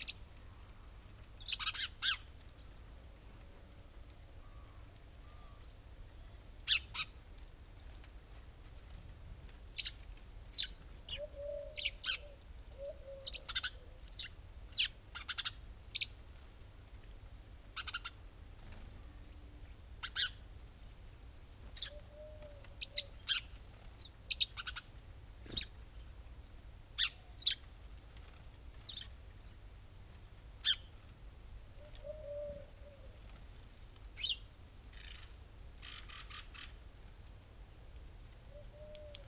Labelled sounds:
House Sparrow (Passer domesticus)
- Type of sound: call